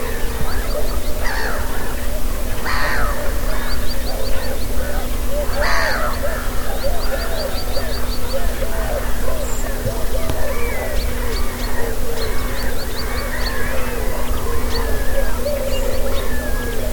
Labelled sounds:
Green Sandpiper (Tringa ochropus)
- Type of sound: call
- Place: Gmina Dąbrówka (near Kuligów), powiat wołomiński, Mazowieckie, Poland
- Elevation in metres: 80
- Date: 2022-03-20 06:00